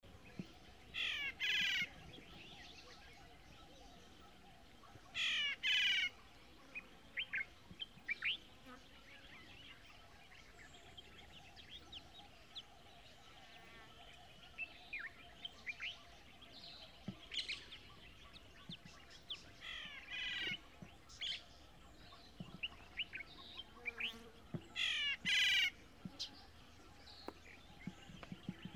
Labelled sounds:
Glossy-backed Drongo (Dicrurus divaricatus)
- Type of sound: call
- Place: Folonzo, Cascades, Burkina Faso
- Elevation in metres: 280
- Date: 2012-12-13 08:30